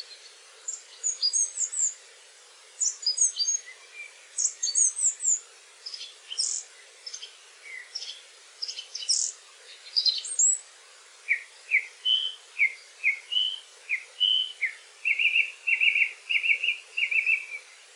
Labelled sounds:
Song Thrush (Turdus philomelos)
- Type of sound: song